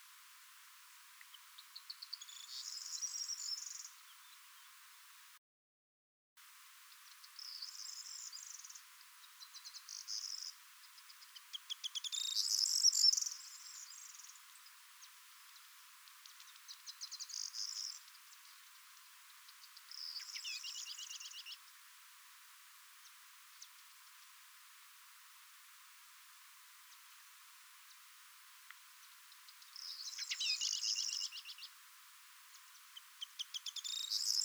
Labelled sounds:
Corn Bunting (Emberiza calandra)
- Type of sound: song